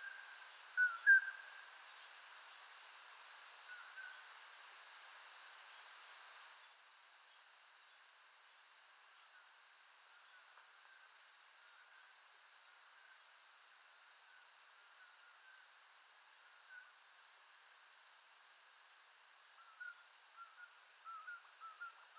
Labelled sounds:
Common Poorwill (Phalaenoptilus nuttallii)
- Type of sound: song